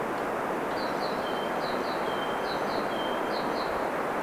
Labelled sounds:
Great Tit (Parus major)
- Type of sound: song
- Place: Rechka Mishiha village at Baikal Ringing Station, Tankhoy, Irkutsk, Russian Federation
- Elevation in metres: 461
- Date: 2018-05-27 10:05